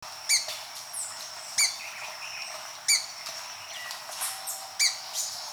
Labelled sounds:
Brazilian Ruby (Clytolaema rubricauda)
- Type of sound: call
- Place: Ubatuba, SP. Folha Seca, Brazil
- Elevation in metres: 10
- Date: 2019-05-04 05:30
- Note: GLOBAL BIGDAY - FCF 2666